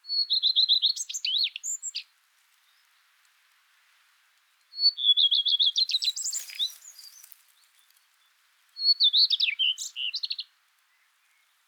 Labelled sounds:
Common Redstart (Phoenicurus phoenicurus)
- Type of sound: song